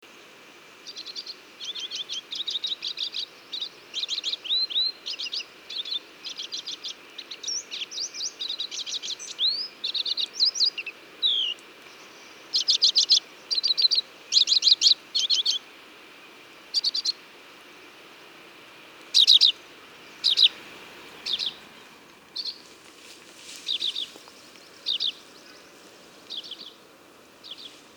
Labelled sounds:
Tibetan Serin (Spinus thibetanus)
- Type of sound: song
- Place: Gonggangling Pass, Jiuzhaigou-Songpan highway, Sichuan, China
- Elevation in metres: 3600
- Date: 2014-06-20 15:00